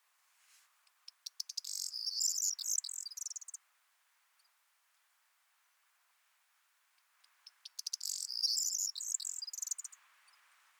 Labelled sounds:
Corn Bunting (Emberiza calandra)
- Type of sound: song
- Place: Aumelas, Hérault, Occitanie, France
- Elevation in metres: 240
- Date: 2016-02-25 16:00